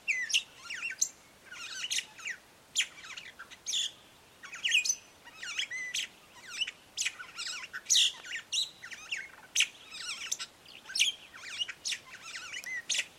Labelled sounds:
Cape Starling (Lamprotornis nitens)
- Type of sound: song